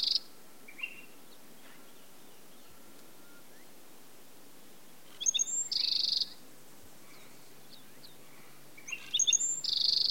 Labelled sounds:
Black-throated Sparrow (Amphispiza bilineata)
- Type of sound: song